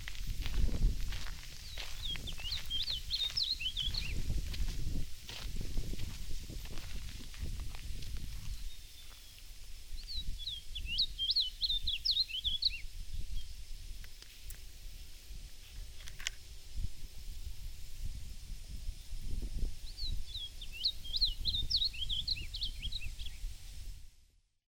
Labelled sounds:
Blue Grosbeak (Passerina caerulea)
- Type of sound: song